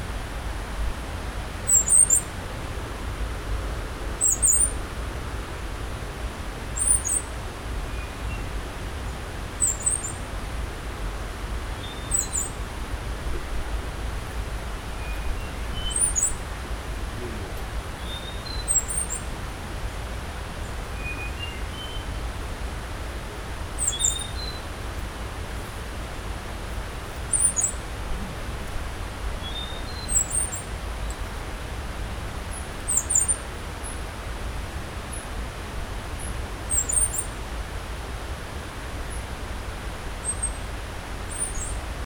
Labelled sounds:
Wrenthrush (Zeledonia coronata)
- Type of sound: song